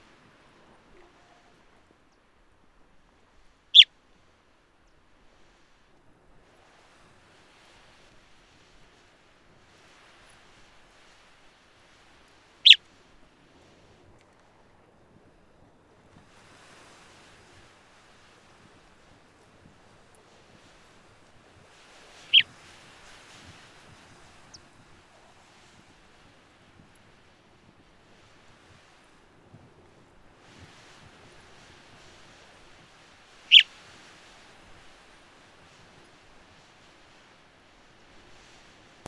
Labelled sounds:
Patagonian Mockingbird (Mimus patagonicus)
- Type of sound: call